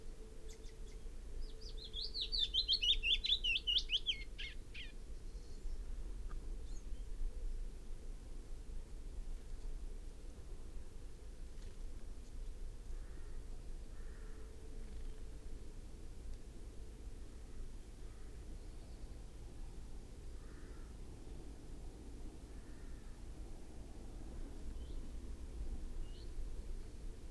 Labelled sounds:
Willow Warbler (Phylloscopus trochilus)
- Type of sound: call, song
- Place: Ryedale District (near East Lutton), North Yorkshire, England, United Kingdom
- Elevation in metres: 90
- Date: 2013-08-10 06:16